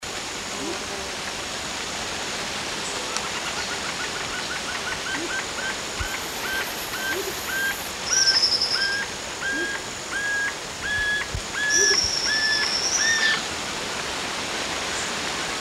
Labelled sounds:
Rufous-tailed Jacamar (Galbula ruficauda)
- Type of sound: song
- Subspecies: ruficauda
- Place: Finca La Pradera, Parroquia Remolinos, Municipio Puerto Lopez, Meta, Colombia
- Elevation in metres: 400
- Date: 2000-04-21